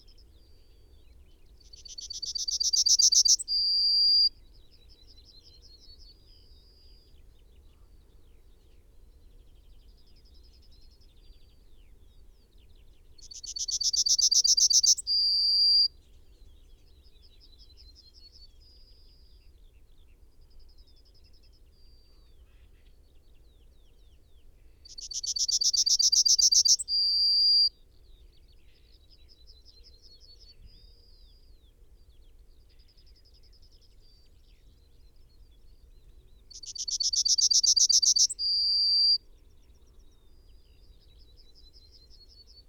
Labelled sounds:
Yellowhammer (Emberiza citrinella)
- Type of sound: song